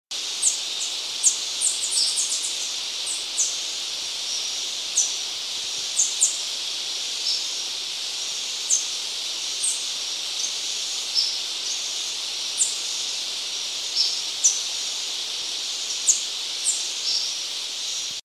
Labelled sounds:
Golden Tanager (Tangara arthus)
- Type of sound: call
- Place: Caserio Sabanas, Rio Sta. Agueda drainage, Cajamarca, Peru
- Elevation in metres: 1485
- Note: score for whole series of calls. lowpass-filter to suppress noise of rain